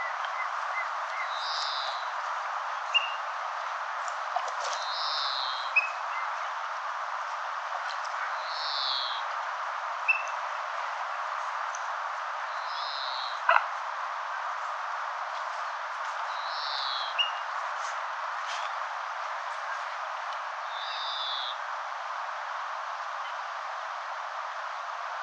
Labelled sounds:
Little Grebe (Tachybaptus ruficollis)